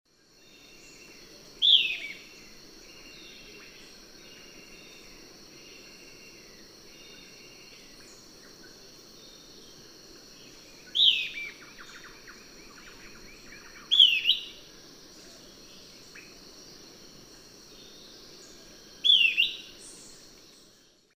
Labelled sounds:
Euler's Flycatcher (Lathrotriccus euleri)
- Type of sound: song
- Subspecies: bolivianus
- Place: Napo: Pacto Sumaco road, Ecuador
- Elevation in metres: 1305